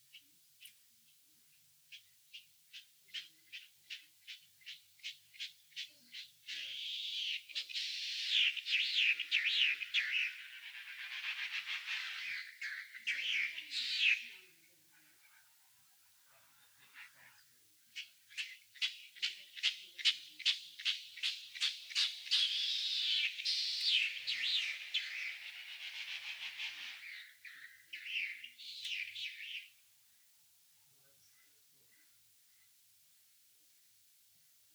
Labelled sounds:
Latham's Snipe (Gallinago hardwickii)
- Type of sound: flight call
- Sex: male
- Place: Toyako, Abuta District, Hokkaido, Japan
- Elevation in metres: 220
- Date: 2019-04-21 07:00
- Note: Thank you to Yasuyo Hattori for helping me identify this bird and its call. It was recorded from a small grassy area on a small hill above the Western shore of Lake Toya in Hokkaido in the spring time